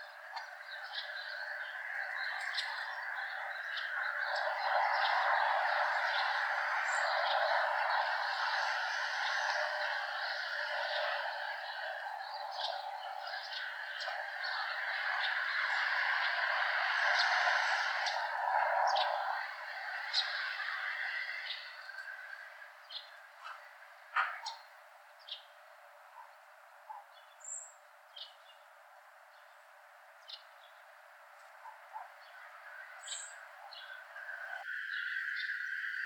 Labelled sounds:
Eurasian Tree Sparrow (Passer montanus)
- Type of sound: song